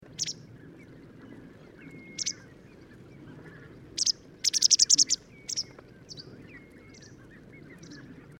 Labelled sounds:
White Wagtail (Motacilla alba)
- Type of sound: call
- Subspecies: yarrellii
- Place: Great Britain (near Kilnsea), East Riding of Yorkshire, England, United Kingdom
- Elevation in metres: 0
- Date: 2019-09-29 11:00